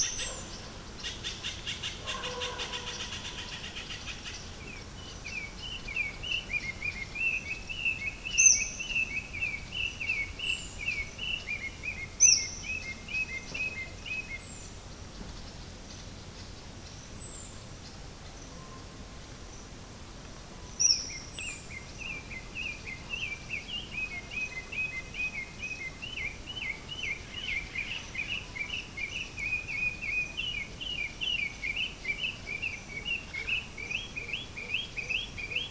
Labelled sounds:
African Thrush (Turdus pelios)
- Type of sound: song